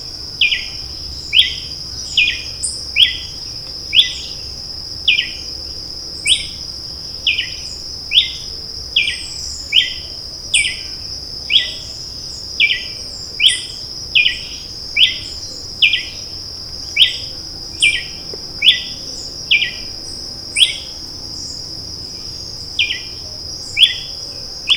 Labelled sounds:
Ruby-crowned Tanager (Tachyphonus coronatus)
- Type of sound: song